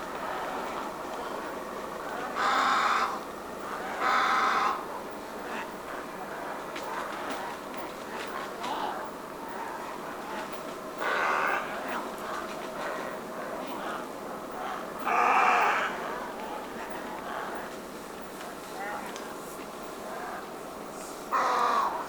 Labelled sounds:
Little Egret (Egretta garzetta)